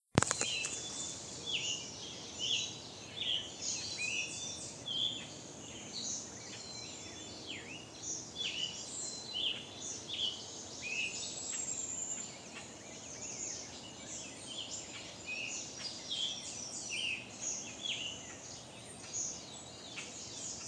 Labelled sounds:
Scarlet Tanager (Piranga olivacea)
- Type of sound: dawn song, song
- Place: Millbury, Worcester, Massachusetts, United States
- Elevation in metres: 180
- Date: 2013-06-15 04:30
- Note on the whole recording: 1st for me with this birds dawn song. Forgotten how vocal all the birds can be before the sun comes out as they were everywhere as you will hear